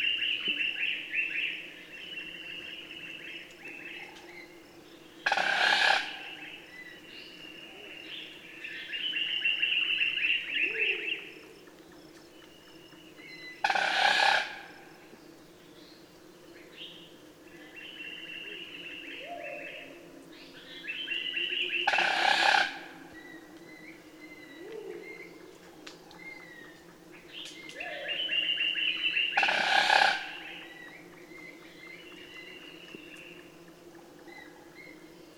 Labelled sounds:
African Broadbill (Smithornis capensis)
- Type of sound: wingnoise